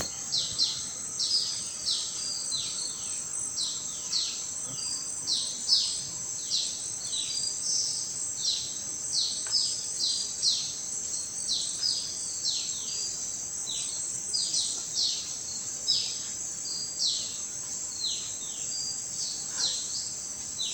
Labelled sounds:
Dot-winged Antwren (Microrhopias quixensis)
- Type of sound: song
- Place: Pipeline Road, Soberania National Park, Panama
- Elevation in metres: 70
- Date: 2020-07-23 08:09